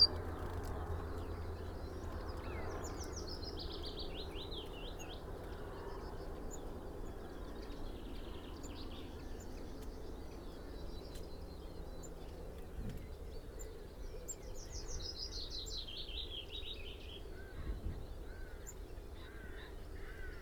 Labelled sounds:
Eurasian Blue Tit (Cyanistes caeruleus)